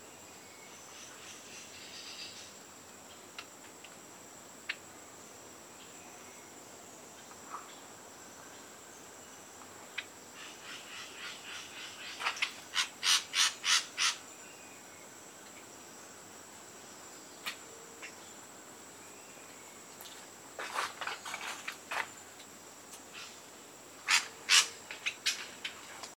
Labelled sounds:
Red-throated Ant Tanager (Habia fuscicauda)
- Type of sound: call